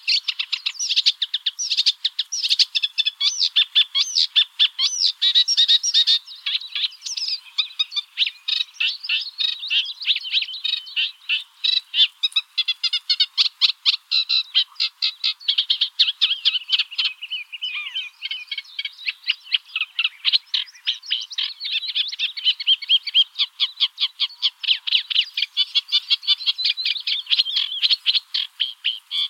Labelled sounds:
Eurasian Reed Warbler (Acrocephalus scirpaceus)
- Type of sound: song